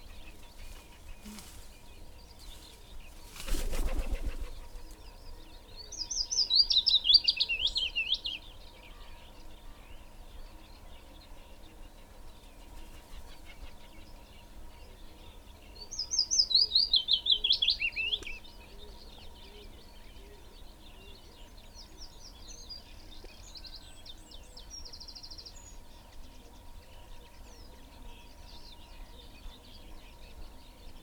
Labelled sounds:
Willow Warbler (Phylloscopus trochilus)
- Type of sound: song